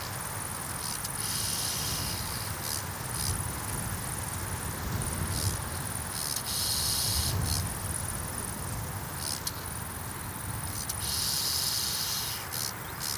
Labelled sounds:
Arcyptera fusca
- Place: Arrondissement de Briançon (near Château-Ville-Vieille), Hautes-Alpes, Provence-Alpes-Côte d'Azur, France
- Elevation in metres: 1900
- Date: 2022-07-26 16:30
- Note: Prise se son faite dans une prairie d'altitude. Pré de fauche en lisière de forêt